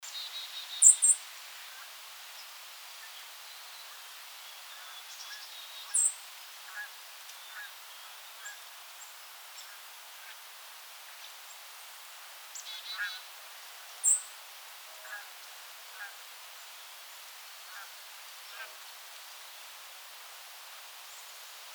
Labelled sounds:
Red Fox Sparrow (Passerella iliaca)
- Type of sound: flight call
- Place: Elsen's Hill, DuPage County, Illinois, United States
- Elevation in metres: 240
- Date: 2016-10-21 08:29